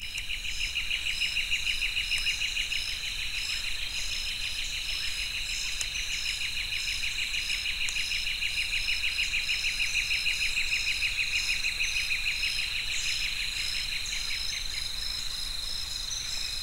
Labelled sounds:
Tawny-winged Woodcreeper (Dendrocincla anabatina)
- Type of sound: song
- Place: Bonampak, Chiapas, Mexico
- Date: 2003-04-10 18:00
- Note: ID certainty 100%. (Archiv. tape 165 side B track 10 seq. A)